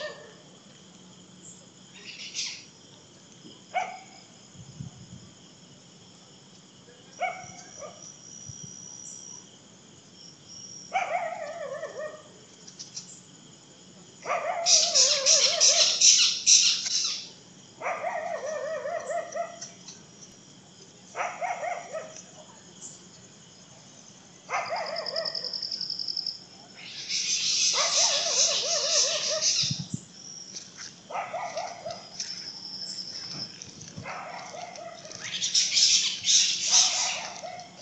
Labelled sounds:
Spotted Owlet (Athene brama)
- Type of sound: call